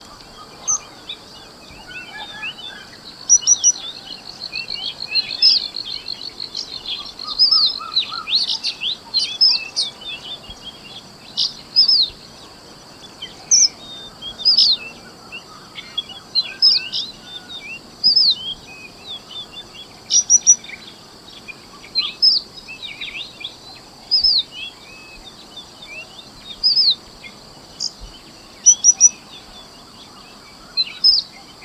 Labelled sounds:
Red Avadavat (Amandava amandava)
- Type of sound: subsong
- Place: Bangkok, Krung Thep Maha Nakhon, Thailand
- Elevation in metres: 0
- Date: 2021-12-09 08:30